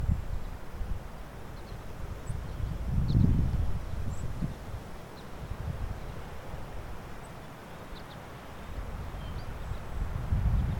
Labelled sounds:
Lesser Redpoll (Acanthis cabaret)
- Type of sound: flight call
- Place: Isle of Wight (near Ventnor), Isle of Wight, England, United Kingdom
- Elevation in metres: 220
- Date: 2020-09-25 09:00
- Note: Calls from a couple of flyovers